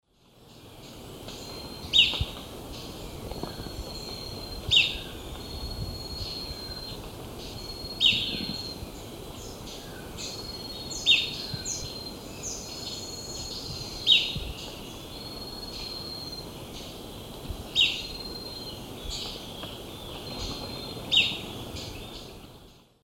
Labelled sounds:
Yellow-throated Spadebill (Platyrinchus flavigularis)
- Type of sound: call
- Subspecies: flavigularis
- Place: Morona-Santiago: w-slope Cord. de Cutucú, Ecuador
- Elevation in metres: 1400
- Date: 2002-08-19 07:10